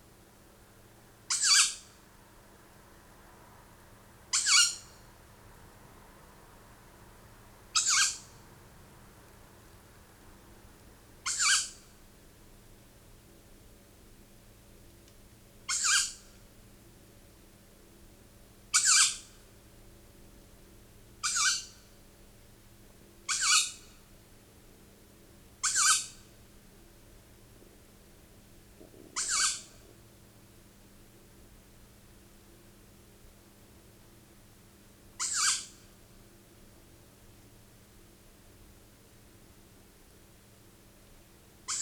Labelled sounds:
Tawny Owl (Strix aluco)
- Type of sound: call